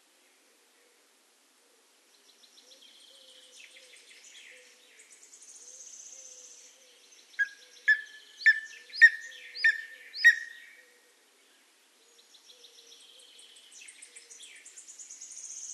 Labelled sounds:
Greater Spotted Eagle (Clanga clanga)
- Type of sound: call